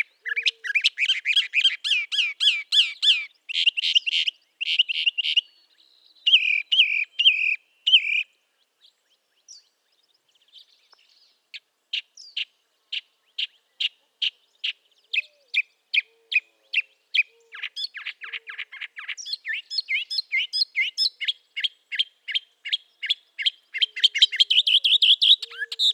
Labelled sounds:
Northern Mockingbird (Mimus polyglottos)